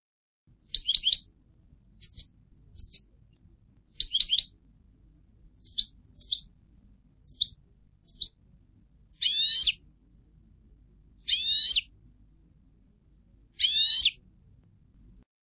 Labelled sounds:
European Goldfinch (Carduelis carduelis)
- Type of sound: song